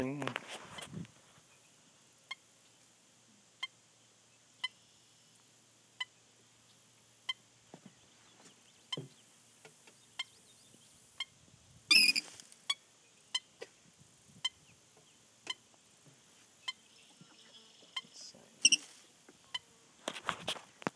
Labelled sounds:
Purple Gallinule (Porphyrio martinica)
- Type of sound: alarm call, call
- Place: Spanish Fort, Baldwin County, Alabama, United States
- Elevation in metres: 0
- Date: 2015-06-18 08:30
- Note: Recording of bird at nest with eggs. Bird was very defensive, staying withing 2 m. Nest was monitored as part of a research project in the area studying marsh birds. Recorded using iPhone 5s internal microphone and Rode Rec app